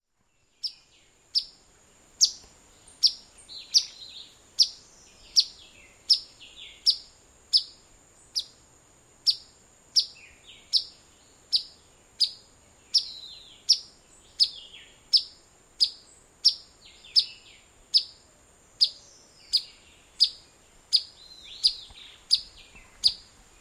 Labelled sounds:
Swainson's Warbler (Limnothlypis swainsonii)
- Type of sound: call
- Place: Mastic Trail, Grand Cayman, Cayman Islands, United Kingdom
- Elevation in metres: 10
- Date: 2017-02-23 08:30
- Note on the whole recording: One of five individuals recorded along this stretch of trail. Northend of Mastic Trail within first 2 KM of trailhead